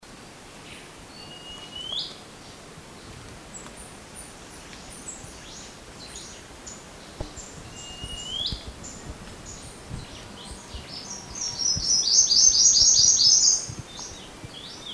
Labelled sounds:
Loja Tyrannulet (Zimmerius flavidifrons)
- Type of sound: call
- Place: Campo Verde, Tumbes, Peru
- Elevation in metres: 750
- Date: 2009-06-15 11:30
- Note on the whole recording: Daytime calls in response to playback from an unseen bird (same as in XC399583) in canopy of semi-humid tropical forest